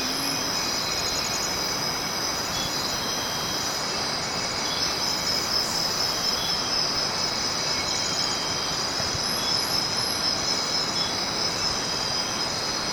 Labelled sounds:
Nocturnal Curassow (Nothocrax urumutum)
- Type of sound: song